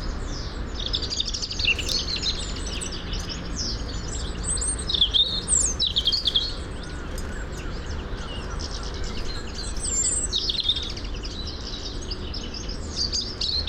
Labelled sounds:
European Robin (Erithacus rubecula)
- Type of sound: song